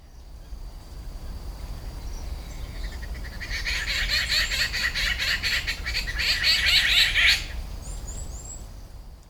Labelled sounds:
Brown Babbler (Turdoides plebejus)
- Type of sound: call
- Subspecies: platycirca
- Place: Forêt de Bängr-Weoogo, Ouagadougou, Burkina Faso
- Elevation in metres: 300
- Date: 2013-03-17 10:00